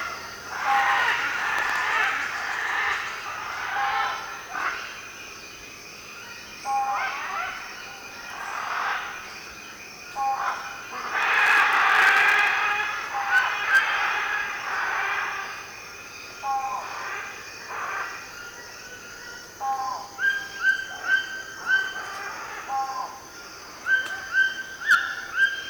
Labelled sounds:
Broad-billed Motmot (Electron platyrhynchum)
- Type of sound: song